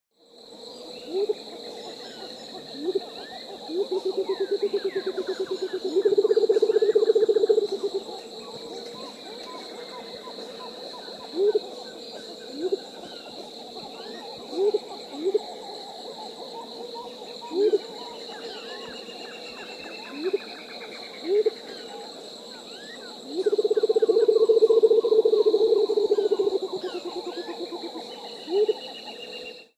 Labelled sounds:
Amazonian Motmot (Momotus momota)
- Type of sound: call, song
- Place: Quebrada Upaquihua, San Martín, Peru
- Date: 2008-01-02 08:15
- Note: ID certainty 100%. (Archiv. tape 525 side A track 31 seq. A)